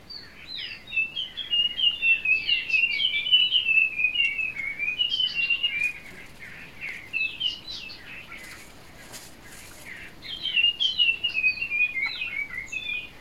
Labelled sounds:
Puff-throated Babbler (Pellorneum ruficeps)
- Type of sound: song
- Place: Si Satchanalai National Park (near Ban Kaeng), Si Satchanalai District, Sukhothai, Thailand
- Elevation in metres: 650
- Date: 2021-03-30 07:30